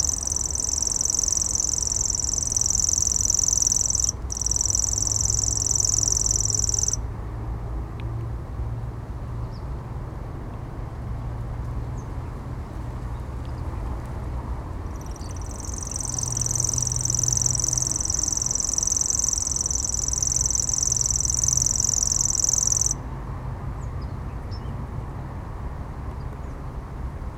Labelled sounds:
Common Grasshopper Warbler (Locustella naevia)
- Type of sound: song